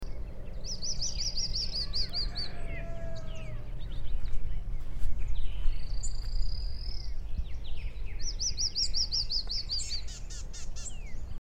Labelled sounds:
Tropical Gnatcatcher (Polioptila plumbea)
- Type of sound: song
- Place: Los Flamencos, Guajira, Colombia
- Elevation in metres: 0
- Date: 2008-02-03 07:05